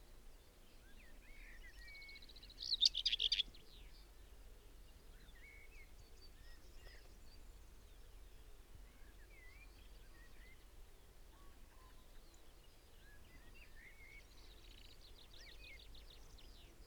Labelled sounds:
Common Whitethroat (Curruca communis)
- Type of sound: song
- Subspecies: communis
- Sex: male
- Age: adult
- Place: Ryedale District (near West Lutton), North Yorkshire, England, United Kingdom
- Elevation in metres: 90
- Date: 2021-05-17 05:47
- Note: Whitethroat song ... dpa 4060s in parabolic on tripod to MixPre3 ... not edited ... background noise